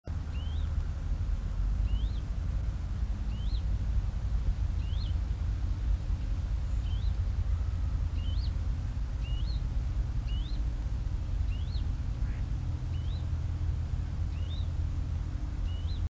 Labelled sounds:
Western Bonelli's Warbler (Phylloscopus bonelli)
- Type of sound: call
- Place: Kornwerderzand, Friesland, Netherlands
- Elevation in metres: 5
- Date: 1991-10-18 10:00
- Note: Calls of vagrant